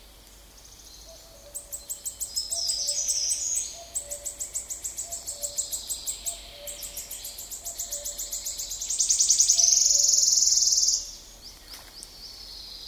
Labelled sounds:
Wood Warbler (Phylloscopus sibilatrix)
- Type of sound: song